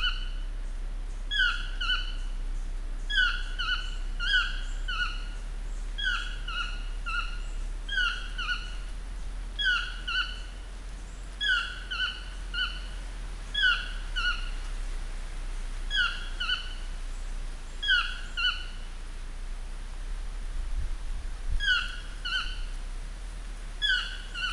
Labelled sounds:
Yellow-throated Toucan (Ramphastos ambiguus)
- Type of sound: song